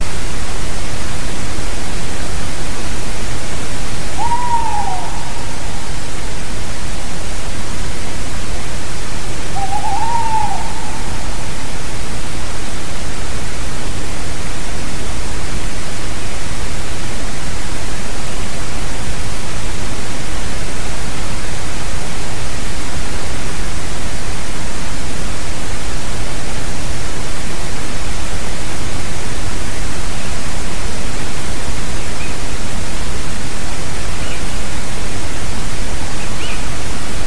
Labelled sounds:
Tawny Owl (Strix aluco)
- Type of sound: call, song, courtship
- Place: Vecpils pagasts, Durbe Municipality, Latvia
- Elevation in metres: 70
- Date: 2020-02-07 01:01